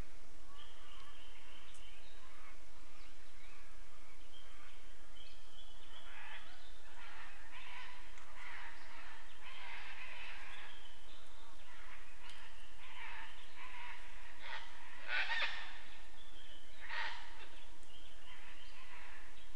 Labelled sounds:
Sulphur-crested Cockatoo (Cacatua galerita)
- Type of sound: call